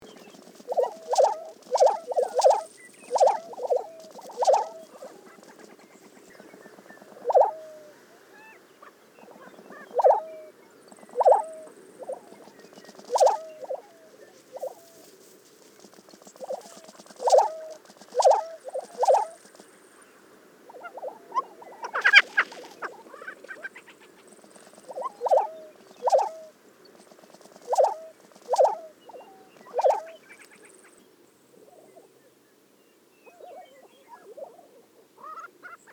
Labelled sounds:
Lesser Prairie Chicken (Tympanuchus pallidicinctus)
- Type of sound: lekking
- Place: Prowers County, Colorado, United States
- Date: 2009-05-07 05:30
- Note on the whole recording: booming calls from approximately 4 birds, several intervals shortened